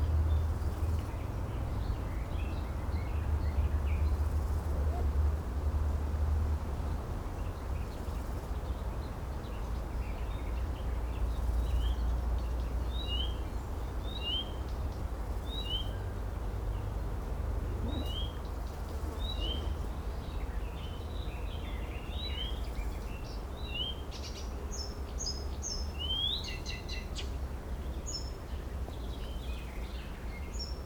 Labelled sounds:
Blyth's Reed Warbler (Acrocephalus dumetorum)
- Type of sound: song